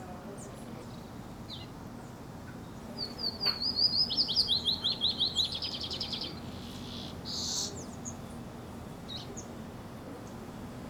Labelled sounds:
Morelet's Seedeater (Sporophila morelleti)
- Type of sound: song
- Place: El Progreso, Yoro, Honduras
- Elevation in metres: 30
- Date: 2020-01-12 07:30